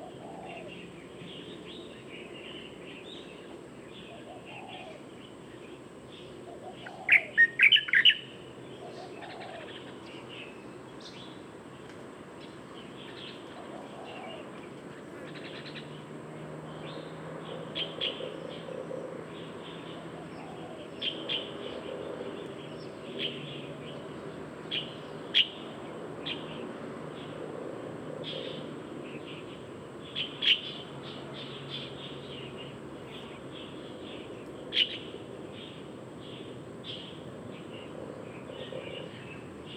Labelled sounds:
Light-vented Bulbul (Pycnonotus sinensis)